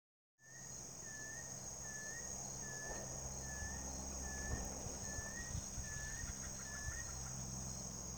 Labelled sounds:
Uniform Crake (Amaurolimnas concolor)
- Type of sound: song
- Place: Sendero La Naturaleza - Parque Nacional Azul Meambar, Honduras
- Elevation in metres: 550
- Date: 2018-02-17 09:00